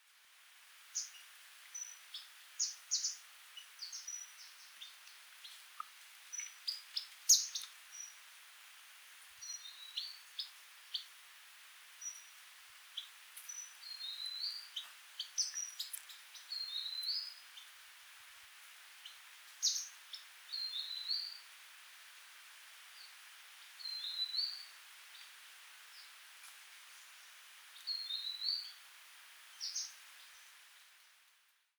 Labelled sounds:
Grey-headed Canary-flycatcher (Culicicapa ceylonensis)
- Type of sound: call, song
- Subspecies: calochrysea
- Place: Green Climbers Home, Thakhek, Khammouane Province, Laos
- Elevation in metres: 220
- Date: 2020-11-29 09:00